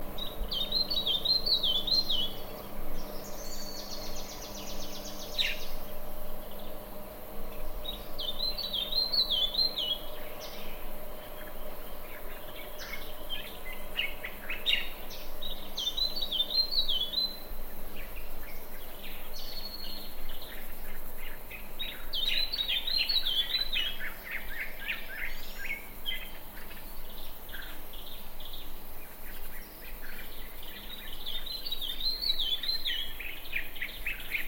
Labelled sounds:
White-browed Crombec (Sylvietta leucophrys)
- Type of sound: song
- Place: Kahuzi-Biega National Park, Tshivanga, Congo (Democratic Republic)
- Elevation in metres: 2100
- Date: 2012-04-24
- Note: Natural vocalization. Bird not seen; identified by Alfred Twinomujuni